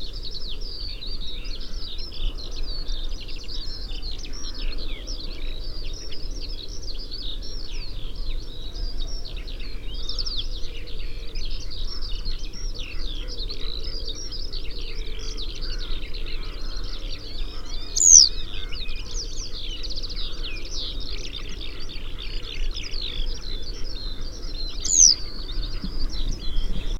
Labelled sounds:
Western Yellow Wagtail (Motacilla flava)
- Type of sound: call